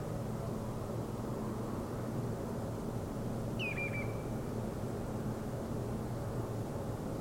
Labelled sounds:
Common Redshank (Tringa totanus)
- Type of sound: nocturnal flight call
- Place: Mouroux, Seine-et-Marne, Île-de-France, France
- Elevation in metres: 140
- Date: 2021-10-12 04:30